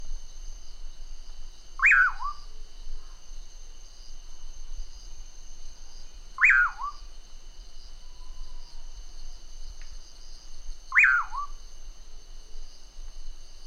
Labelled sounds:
Pauraque (Nyctidromus albicollis)
- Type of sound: song
- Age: adult
- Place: Barba Azul Nature Reserve, Bolivia
- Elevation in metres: 150
- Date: 2021-09-14 05:57
- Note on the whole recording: Calling just outside of cabin door. Not heard throughout the night, but called 4 times before I made this recording, and did not call again after recording. Sunrise is at 6h10